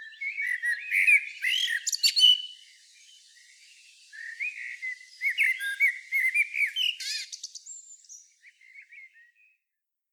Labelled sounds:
Common Blackbird (Turdus merula)
- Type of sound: song